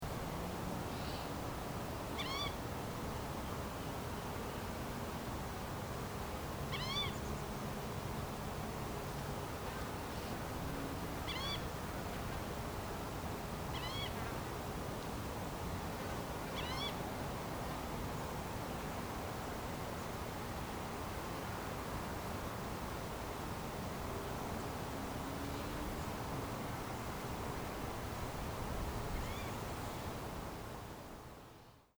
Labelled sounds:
Green-tailed Towhee (Pipilo chlorurus)
- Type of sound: call
- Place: Seaview Trailhead (near Orinda), Contra Costa County, California, United States
- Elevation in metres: 550
- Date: 2020-09-14 12:00